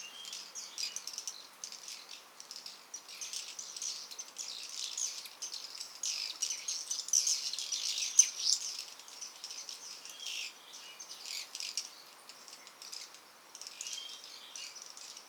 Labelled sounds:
Mascarene Swiftlet (Aerodramus francicus)